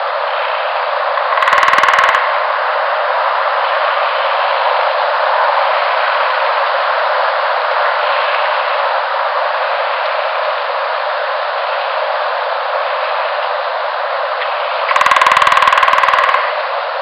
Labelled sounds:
Lesser Spotted Woodpecker (Dryobates minor)
- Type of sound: drumming
- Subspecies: kamtschatkensis
- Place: Tankhoy, ca 4 km east along road, wood walk_02, Kabansky District, Buryatiya Republits, Russia, Russian Federation
- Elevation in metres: 473
- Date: 2018-05-31 15:11